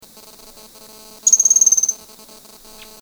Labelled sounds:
Spotted Piculet (Picumnus pygmaeus)
- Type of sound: canto
- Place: Área 6 - Consultoria Terracal, Guadalupe-PI, Piauí, Brazil
- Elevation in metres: 155
- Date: 2015-03-18 06:40
- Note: remarks:Casal - INTERFERÊNCIA; habitat:Cerrado/Caatinga; recorder:Sony PCM-M10; microphone:Sennheiser ME-066; volume setting:5.; weather:Nublado